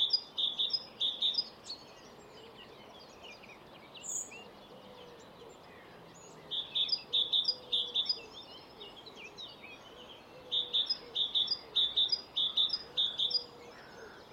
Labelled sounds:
Great Tit (Parus major)
- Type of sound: song